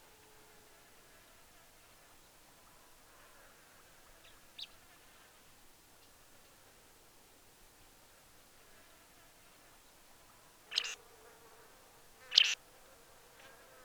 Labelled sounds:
Great Grey Shrike (Lanius excubitor)
- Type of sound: song